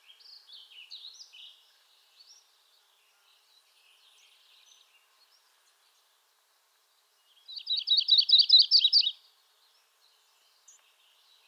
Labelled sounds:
Audubon's Warbler (Setophaga auduboni)
- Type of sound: song